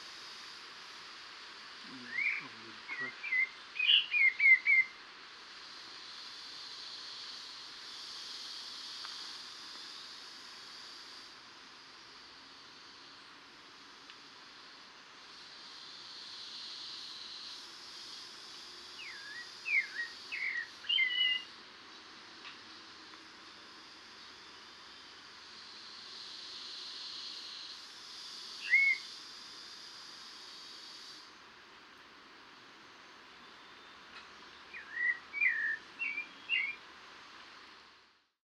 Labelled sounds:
Pale-breasted Thrush (Turdus leucomelas)